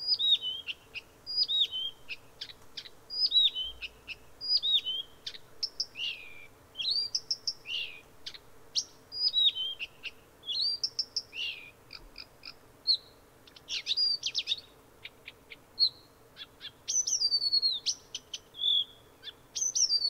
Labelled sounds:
Blyth's Reed Warbler (Acrocephalus dumetorum)